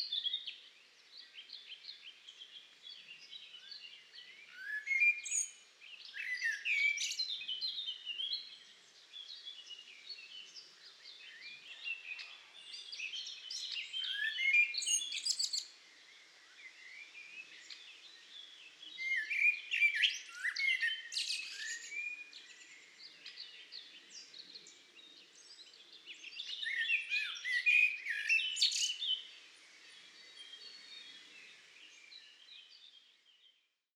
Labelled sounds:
Common Blackbird (Turdus merula)
- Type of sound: song